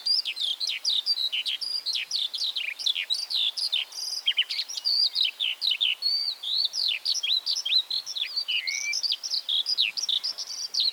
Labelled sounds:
Dupont's Lark (Chersophilus duponti)
- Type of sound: song